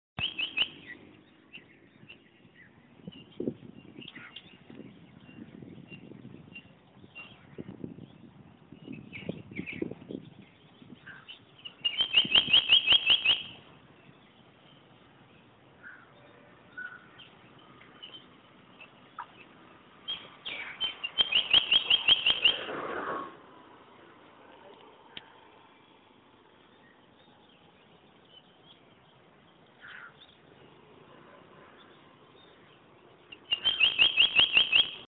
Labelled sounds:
Black-headed Cuckooshrike (Lalage melanoptera)
- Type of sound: song
- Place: am India indroda nature education sanctaury gandhinagar gujarat, India
- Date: 2011-06-12 9:20